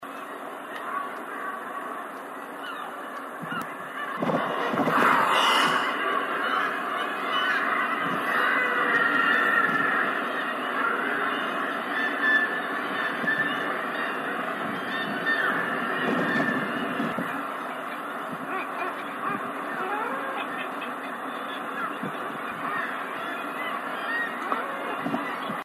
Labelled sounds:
Common Murre (Uria aalge)
- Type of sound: call
- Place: St. Abb's Head, Scotland, United Kingdom
- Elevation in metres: 20
- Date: 2013-05-13 14:30
- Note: From a large colony of Murres and some Kittiwakes. There were some Razorbills here too. This recording was filtered for some wind noise